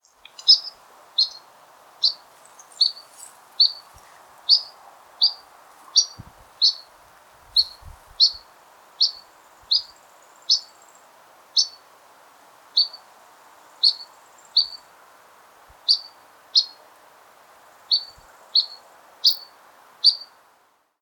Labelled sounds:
European Pied Flycatcher (Ficedula hypoleuca)
- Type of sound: call
- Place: Limoges, Haute-Vienne, Nouvelle-Aquitaine, France
- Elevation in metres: 300
- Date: 2019-09-02 12:54